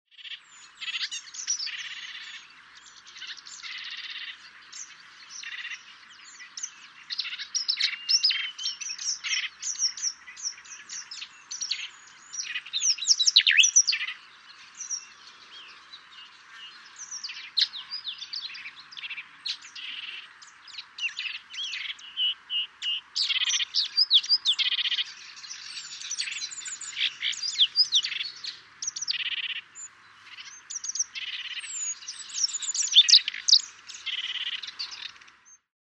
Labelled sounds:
Ashy Tit (Melaniparus cinerascens)
- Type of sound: call
- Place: Polokwane Game Reserve, Polokwane, Limpopo, South Africa
- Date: 2013-02-03 17:00